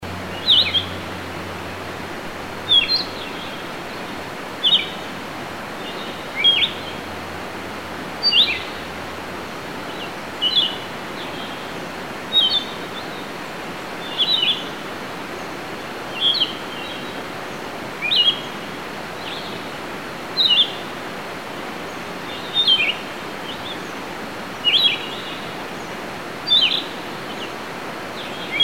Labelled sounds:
Andean Solitaire (Myadestes ralloides)
- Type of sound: song
- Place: Morona-Santiago: 4.4 km E Chiguinda, Ecuador
- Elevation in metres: 1800
- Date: 2022-02-22 06:10